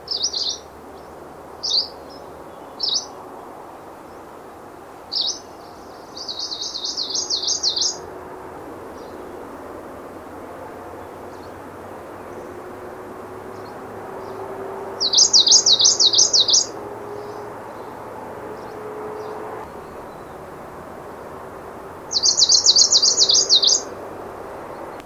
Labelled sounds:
Greenish Warbler (Phylloscopus trochiloides)